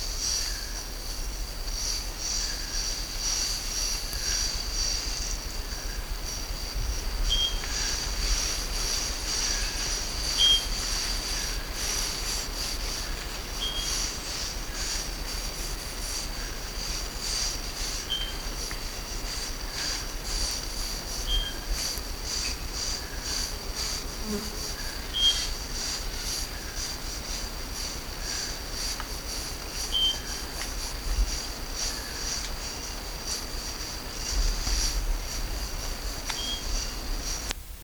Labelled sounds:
Fiery-capped Manakin (Machaeropterus pyrocephalus)
- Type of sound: call